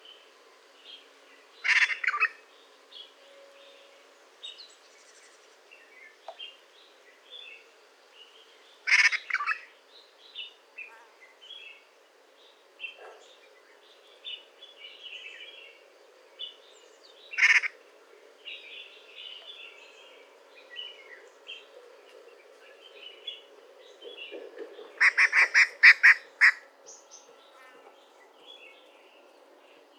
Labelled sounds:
Grey Treepie (Dendrocitta formosae)
- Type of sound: call
- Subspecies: sinica
- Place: Tai Mei Tuk Catchment, Tai Po, New Territories, China
- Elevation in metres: 70
- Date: 2021-11-16 09:00
- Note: One of two birds present. Disturbed evergreen secondary broadleaf forest. Normalised, 8dB NR, 24dB HP 500Hz